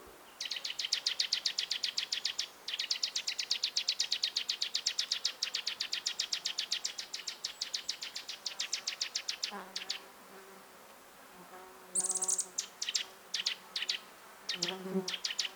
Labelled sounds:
Eurasian Nuthatch (Sitta europaea)
- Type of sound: call
- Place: Stolinski rajon, Brest Region, Belarus
- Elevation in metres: 130
- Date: 2016-06-30 10:00